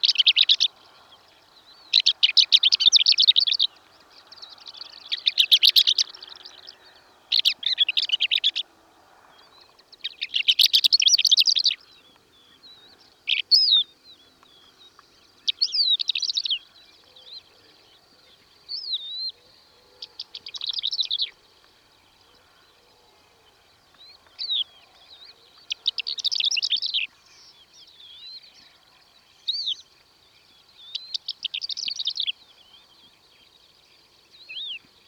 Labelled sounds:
Mediterranean Short-toed Lark (Alaudala rufescens)
- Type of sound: song